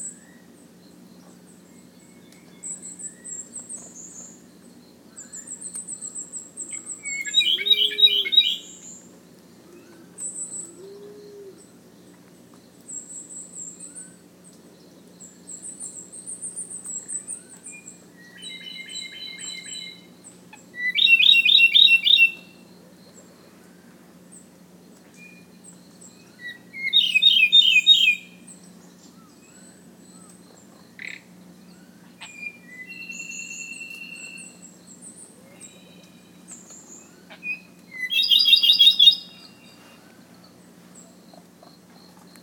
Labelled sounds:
Ryukyu Robin (Larvivora komadori)
- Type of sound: song